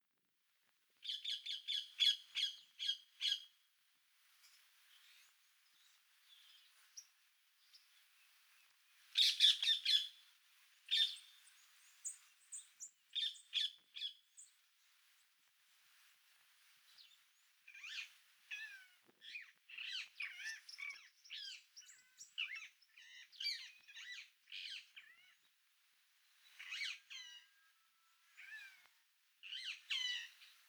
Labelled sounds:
Rose-ringed Parakeet (Psittacula krameri)
- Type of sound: call, song
- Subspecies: krameri
- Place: Simal, Fatick, Senegal
- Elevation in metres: 10
- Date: 2015-05-02 07:30
- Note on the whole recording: Single bird calling then apparently singing, from the top of a mango tree